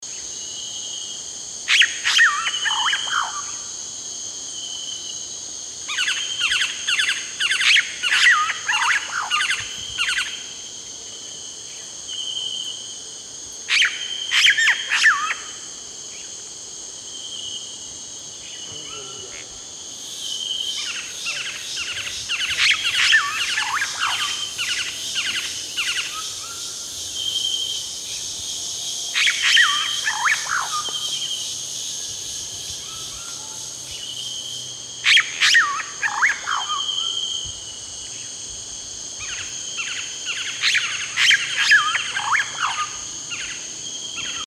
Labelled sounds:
Yellow-rumped Cacique (Cacicus cela)
- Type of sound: song
- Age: adult
- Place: Tabatinga, Amazonas, Brazil
- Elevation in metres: 90
- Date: 2020-09-27 07:00